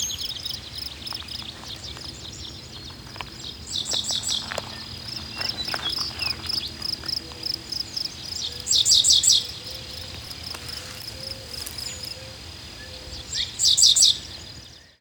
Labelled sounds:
Dickcissel (Spiza americana)
- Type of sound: song